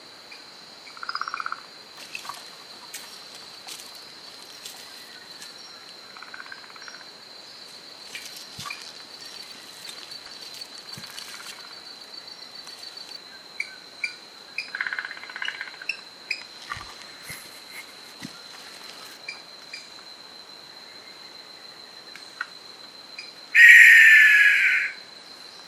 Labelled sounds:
Golden-green Woodpecker (Piculus chrysochloros)
- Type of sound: call, drumming
- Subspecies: paraensis
- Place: Porto Franco, Maranhão Ecopousada Brasil, Brazil
- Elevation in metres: 280
- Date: 2019-07-14 6:37